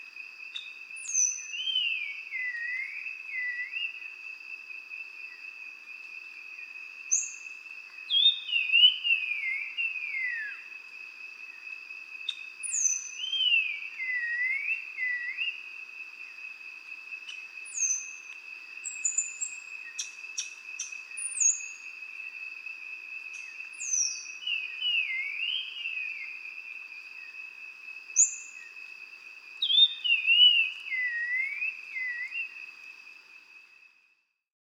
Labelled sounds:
Red-and-black Grosbeak (Periporphyrus erythromelas)